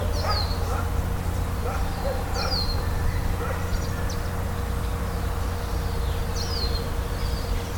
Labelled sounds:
Lesser Goldfinch (Spinus psaltria)
- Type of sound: call
- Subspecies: colombianus
- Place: Bogotá, Bogotá, Colombia
- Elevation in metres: 2600
- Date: 2018-07-03 07:20